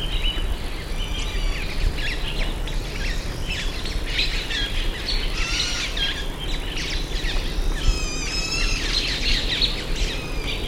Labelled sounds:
Black Bulbul (Hypsipetes leucocephalus)
- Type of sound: call